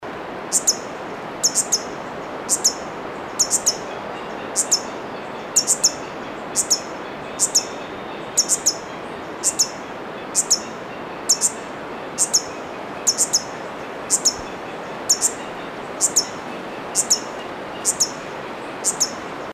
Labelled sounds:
Lesser Violetear (Colibri cyanotus)
- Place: Manu Road, Peru
- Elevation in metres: 2500
- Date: 2008-07-31 00:00